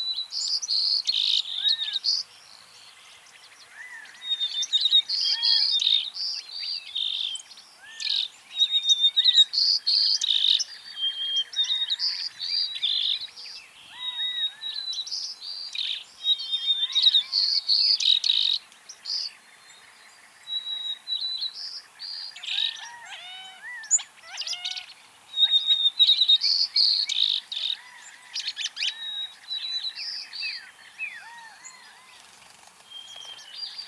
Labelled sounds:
White-crowned Sparrow (Zonotrichia leucophrys)